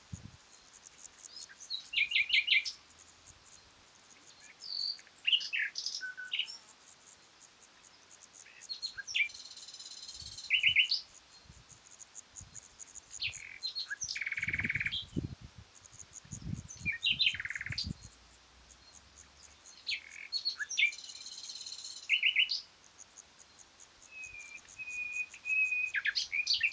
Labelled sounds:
Common Nightingale (Luscinia megarhynchos)
- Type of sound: song